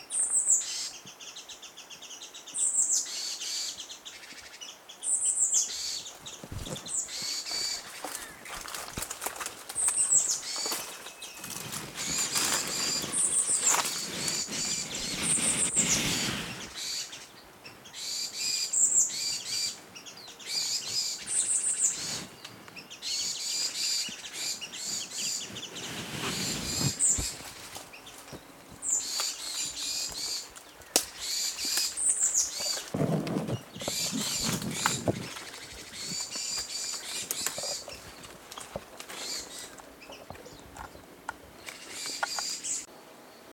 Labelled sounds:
Iriomote Tit (Sittiparus olivaceus)
- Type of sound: call